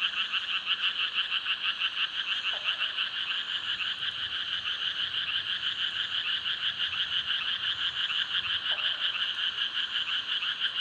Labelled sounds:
Broad-palmed Frog (Litoria latopalmata)
- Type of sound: advertisement call